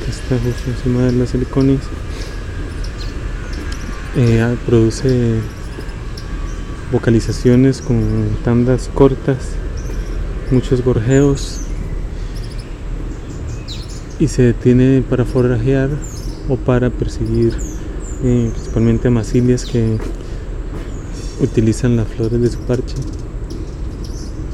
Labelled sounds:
Scaly-breasted Hummingbird (Phaeochroa cuvierii)
- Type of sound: song